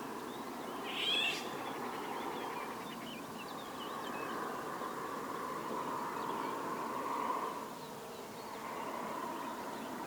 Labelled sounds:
Eurasian Golden Oriole (Oriolus oriolus)